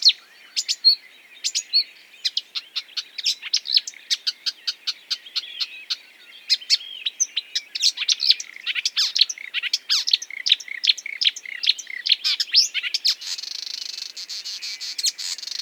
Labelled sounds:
Marsh Warbler (Acrocephalus palustris)
- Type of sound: song